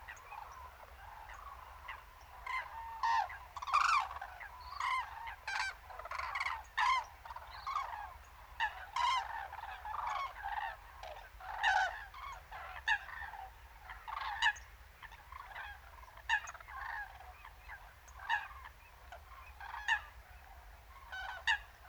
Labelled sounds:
Common Crane (Grus grus)
- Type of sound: flight call